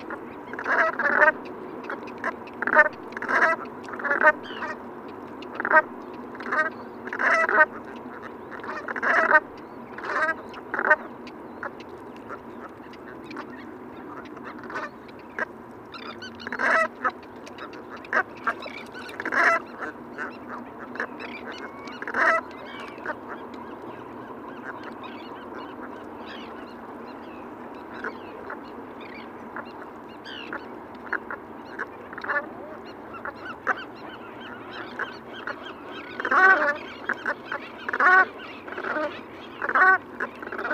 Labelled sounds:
Brant Goose (Branta bernicla)
- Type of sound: call